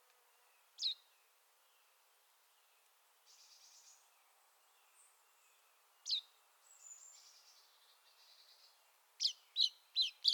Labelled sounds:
Common Chaffinch (Fringilla coelebs)
- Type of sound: call
- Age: juvenile
- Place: Holmsjöarna, Borlänge, Sweden
- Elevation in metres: 110
- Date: 2015-07-14 05:07
- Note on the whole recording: Calls from a young bird with short tail in the tree tops